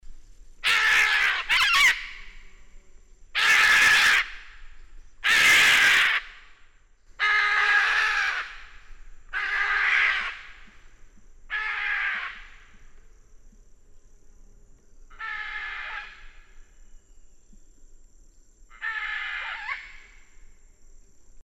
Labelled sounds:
Red-and-green Macaw (Ara chloropterus)
- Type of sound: flight call
- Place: Cristalino Jungle Lodge, MT, Brazil
- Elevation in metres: 250
- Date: 2003-11-29